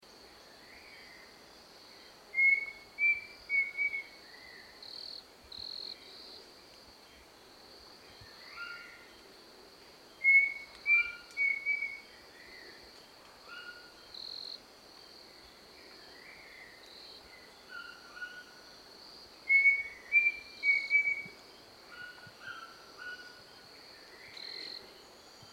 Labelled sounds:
Pavonine Cuckoo (Dromococcyx pavoninus)
- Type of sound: song
- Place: Parauapebas, State of Pará, Brazil
- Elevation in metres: 200
- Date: 2019-09-28 07:30